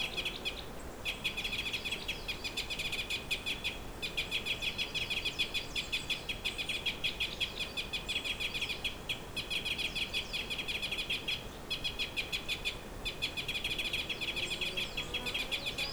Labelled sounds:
Red Crossbill (Loxia curvirostra)
- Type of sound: call
- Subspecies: curvirostra
- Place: Partizánska Ľupča, Liptovský Mikuláš District, Žilina Region, Slovakia
- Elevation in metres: 1200
- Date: 2013-08-01 07:30
- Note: Not modified. No exact coordinates. Near Magurka